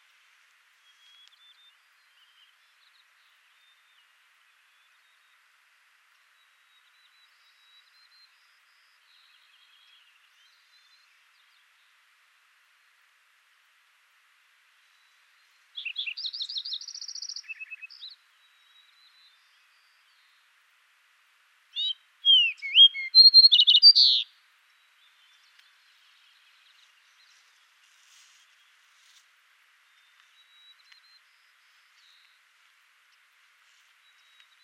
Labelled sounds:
Slate-colored Fox Sparrow (Passerella schistacea)
- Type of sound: song